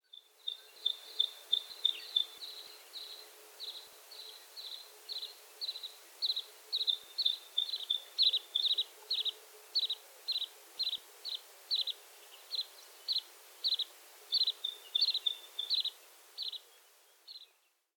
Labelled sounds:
Neddicky (Cisticola fulvicapilla)
- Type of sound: call
- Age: adult
- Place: City of Matlosana (near Klerksdorp), Southern DC, North West, South Africa
- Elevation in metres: 1400
- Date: 2020-09-19 08:30
- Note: Bird calling from top of tree